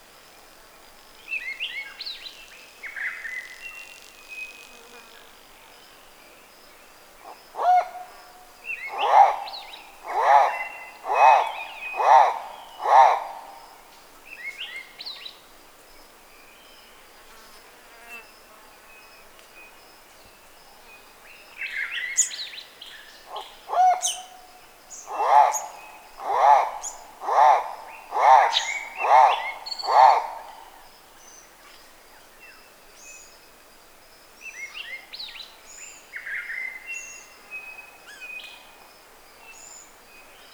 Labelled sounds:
Schalow's Turaco (Tauraco schalowi)
- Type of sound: song